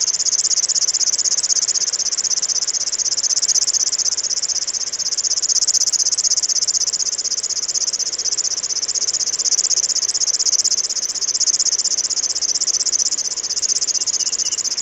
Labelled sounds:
River Warbler (Locustella fluviatilis)
- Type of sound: song